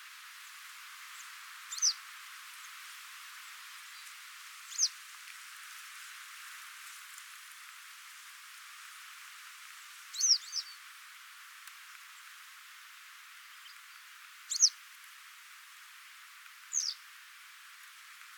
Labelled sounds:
Western Yellow Wagtail (Motacilla flava)
- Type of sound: call